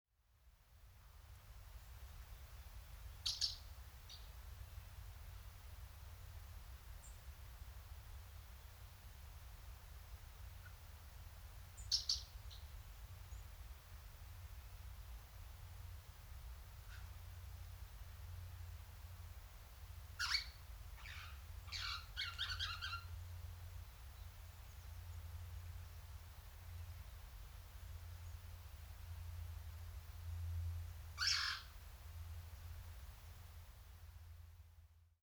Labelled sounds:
Eurasian Crag Martin (Ptyonoprogne rupestris)
- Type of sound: call, flight call
- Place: Valle del Guadiato (near Obejo), Córdoba, Andalucía, Spain
- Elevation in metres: 400
- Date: 2021-09-24